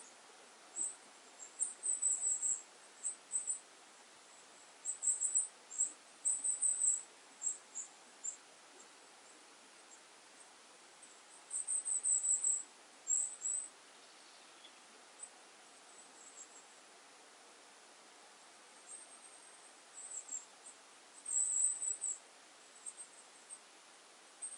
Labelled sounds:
Goldcrest (Regulus regulus)
- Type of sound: call